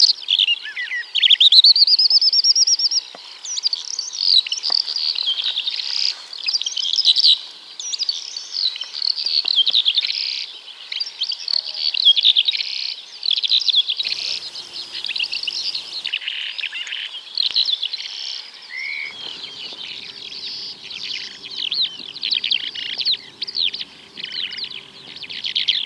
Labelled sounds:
Calandra Lark (Melanocorypha calandra)